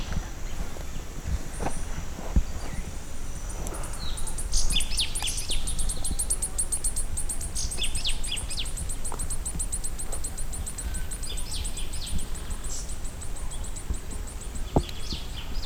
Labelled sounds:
Opal-rumped Tanager (Tangara velia)
- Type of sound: flight call
- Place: Silves, Amazonas, Brazil
- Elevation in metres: 40
- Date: 2016-07-03 07:00